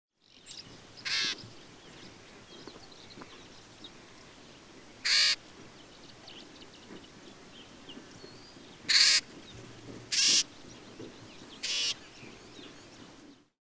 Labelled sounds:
Southern Fiscal (Lanius collaris)
- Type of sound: call
- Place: Namibgrens guest farm, Namibia
- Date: 2016-11-05 17:00